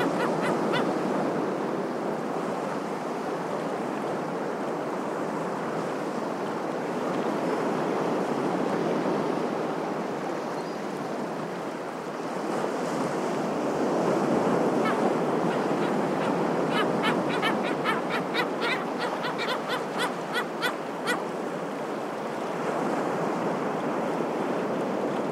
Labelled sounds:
Heermann's Gull (Larus heermanni)
- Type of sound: call